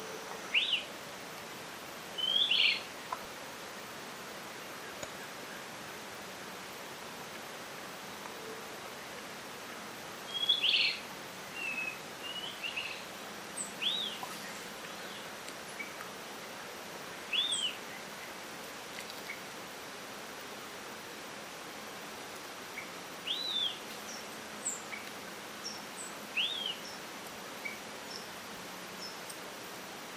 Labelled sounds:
Long-tailed Tyrant (Colonia colonus)
- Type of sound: call, song
- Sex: male
- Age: adult
- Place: Taquaral de Goiás, Taquaral de Goiás, Goiás, Brazil
- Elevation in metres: 750
- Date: 2022-05-20 8:22